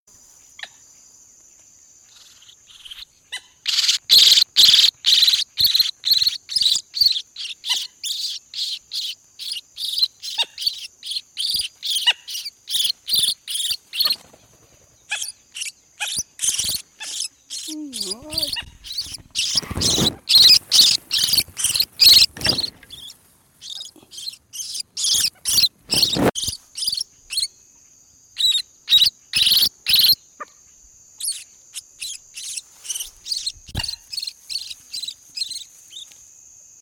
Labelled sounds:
Common Gallinule (Gallinula galeata)
- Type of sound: begging call
- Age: juvenile
- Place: Agronomia UFGO - Rio Meia Ponte/Córrego Samambaia., Brazil
- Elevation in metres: 800
- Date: 2017-11-23 07:00
- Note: Pequenas áreas inundáveis ás margens do Rio Meia Ponte, Agronomia UFGO - Um exemplar adulto alimentando seus filhotes